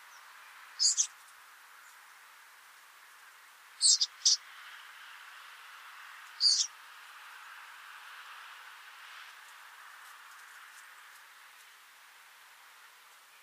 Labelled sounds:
Eurasian Blackcap (Sylvia atricapilla)
- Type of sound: begging call, call
- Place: Dacorum District (near Wilstone), Hertfordshire, England, United Kingdom
- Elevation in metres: 100
- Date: 2014-07-01 19:30